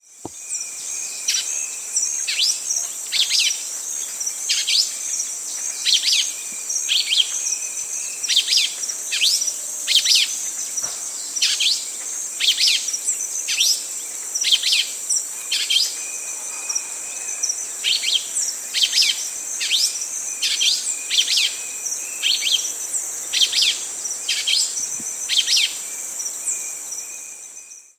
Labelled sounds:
Silver-beaked Tanager (Ramphocelus carbo)
- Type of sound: dawn song, song
- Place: Roura, Beauséjour, French Guiana
- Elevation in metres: 110
- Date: 2019-11-06 06:00